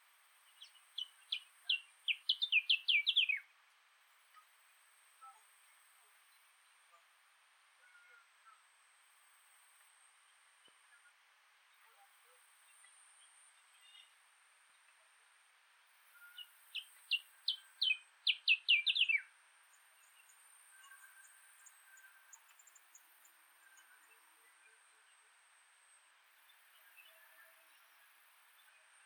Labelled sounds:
Moustached Grass Warbler (Melocichla mentalis)
- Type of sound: song